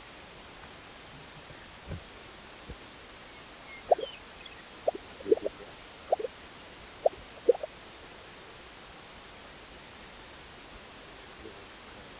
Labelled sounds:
Gunnison Grouse (Centrocercus minimus)
- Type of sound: song